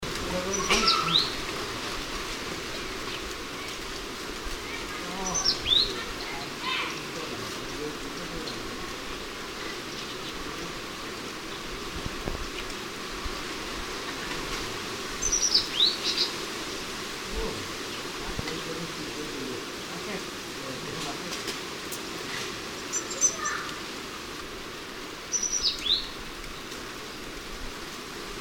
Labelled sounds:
Indian Black-lored Tit (Machlolophus aplonotus)
- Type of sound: call
- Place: shoolpaneshwar wildlife sanctuary, India
- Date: 2012-03-08